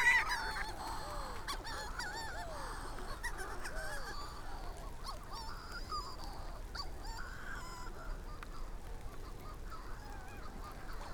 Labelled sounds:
Manx Shearwater (Puffinus puffinus)
- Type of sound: call